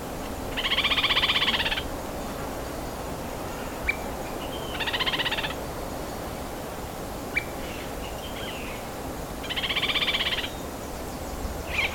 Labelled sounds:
Suiriri Flycatcher (Suiriri suiriri)
- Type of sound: song